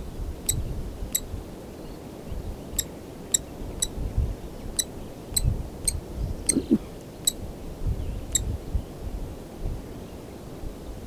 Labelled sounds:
Common Kestrel (Falco tinnunculus)